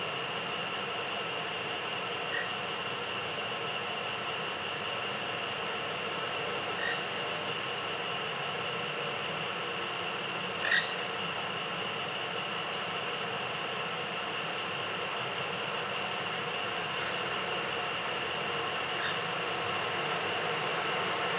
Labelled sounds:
Western Swamphen (Porphyrio porphyrio)
- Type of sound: nocturnal flight call
- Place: Montpellier, Hérault, Occitanie, France
- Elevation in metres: 40
- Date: 2023-07-07 01:23